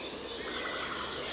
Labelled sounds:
Common Cuckoo (Cuculus canorus)
- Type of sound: call, flight call
- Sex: female
- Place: Dampierre-en-Yvelines, Yvelines, Île-de-France, France
- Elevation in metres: 100
- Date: 2020-05-14 05:30